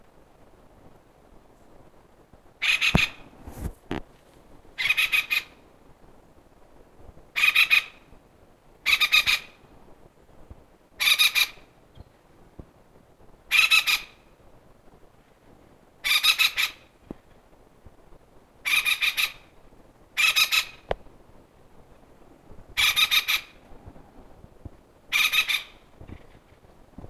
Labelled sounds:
Acorn Woodpecker (Melanerpes formicivorus)
- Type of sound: call
- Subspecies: striatipectus
- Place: Savegre Hotel, San Gerardo de Dota, Costa Rica
- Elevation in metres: 2400
- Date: 2023-08-20 08:30
- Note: Foraging on a snag near a small clearing in old-growth forest